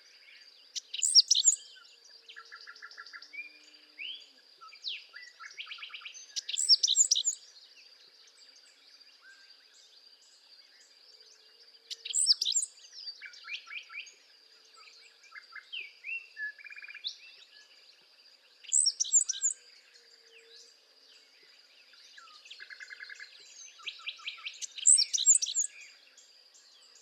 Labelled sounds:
Five-striped Sparrow (Amphispizopsis quinquestriata)
- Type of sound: song